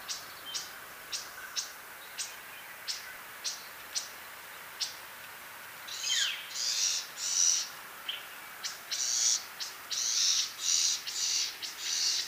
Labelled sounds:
Bewick's Wren (Thryomanes bewickii)